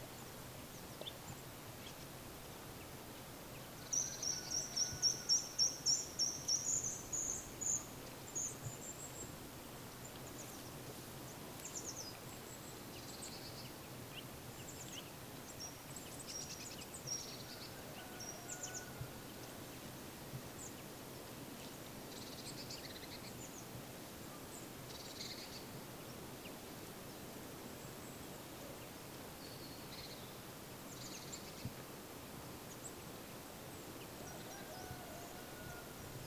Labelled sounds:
Short-toed Treecreeper (Certhia brachydactyla)
- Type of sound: call, song
- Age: adult
- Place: Alvega e Concavada (near Concavada), Abrantes, Santarém, Portugal
- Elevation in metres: 60
- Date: 2021-01-24 16:30